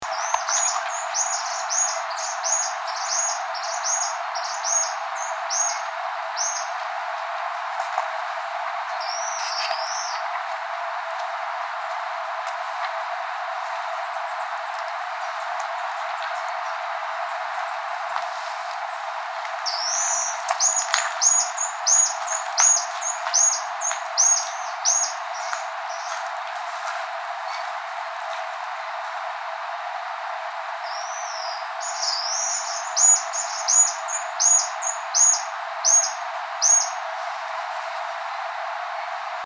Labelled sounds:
Slaty-backed Chat-Tyrant (Ochthoeca cinnamomeiventris)
- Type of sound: song
- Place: Termas de Papallacta, Napo, Ecuador
- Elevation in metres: 3500
- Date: 2014-07-11 08:30